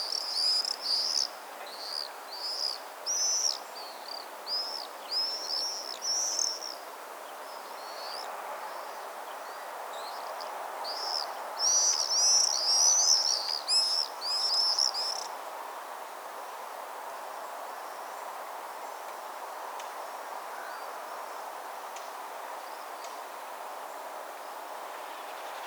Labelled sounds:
Common Swift (Apus apus)
- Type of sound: call